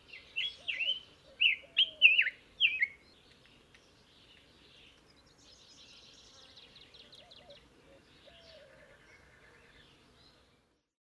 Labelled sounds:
Hepatic Tanager (Piranga hepatica)
- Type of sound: song